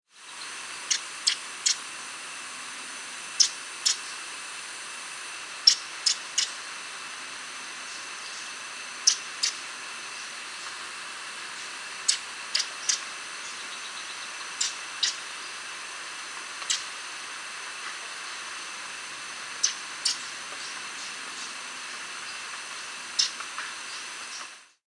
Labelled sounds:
Wedge-billed Woodcreeper (Glyphorynchus spirurus)